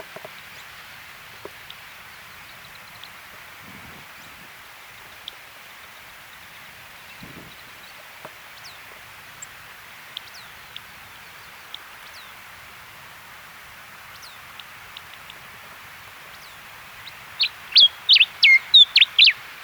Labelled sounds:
Diuca Finch (Diuca diuca)
- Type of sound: song